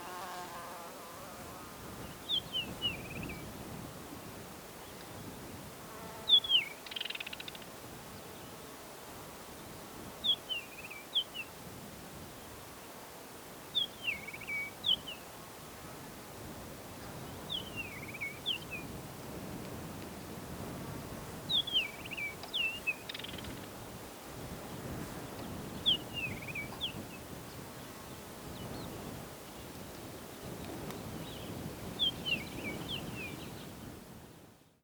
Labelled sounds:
Desert Wheatear (Oenanthe deserti)
- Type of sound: song